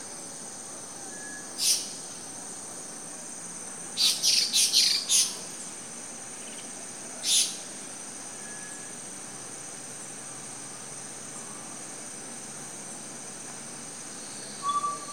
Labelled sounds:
Sulphury Flycatcher (Tyrannopsis sulphurea)
- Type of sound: song
- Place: Parque Zoobotânico da Universidade Federal do Acre, Brazil
- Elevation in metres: 160
- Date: 2018-08-03 17:00